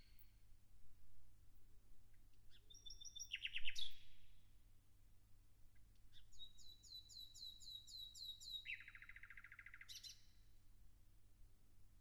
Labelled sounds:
Common Nightingale (Luscinia megarhynchos)
- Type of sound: song